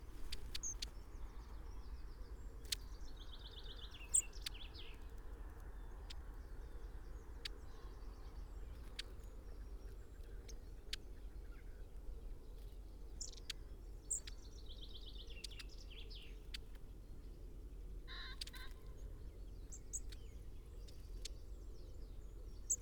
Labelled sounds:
Long-tailed Tit (Aegithalos caudatus)
- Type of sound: call
- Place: Ryedale District (near West Lutton), North Yorkshire, England, United Kingdom
- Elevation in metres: 100
- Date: 2016-04-19 07:02